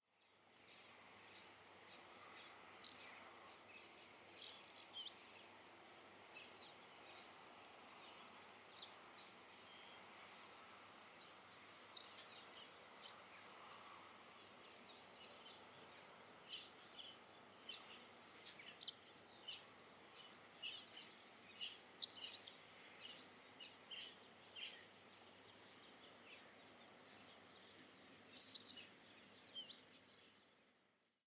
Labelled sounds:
Yellowhammer (Emberiza citrinella)
- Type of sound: alarm call
- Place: Umeå stad, Västerbottens län, Sweden
- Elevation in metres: 10
- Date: 2021-07-13 09:00